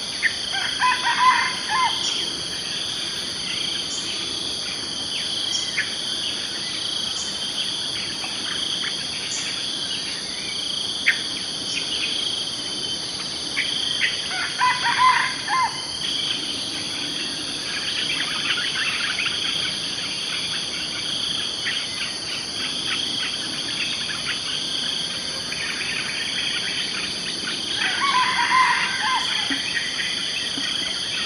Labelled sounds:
Red Junglefowl (Gallus gallus)
- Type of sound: call